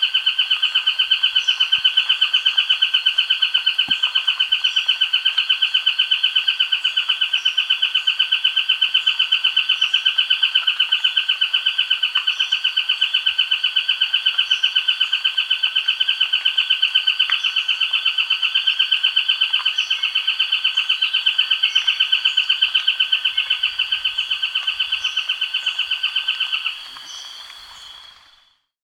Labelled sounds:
Narino Tapaculo (Scytalopus vicinior)
- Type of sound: song